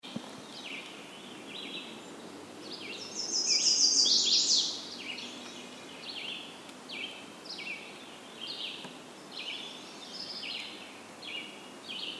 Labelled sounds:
Chestnut-sided Warbler (Setophaga pensylvanica)
- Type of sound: song
- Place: Caroline (near Brooktondale), Tompkins County, New York, United States
- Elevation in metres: 460
- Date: 2019-06-07 09:30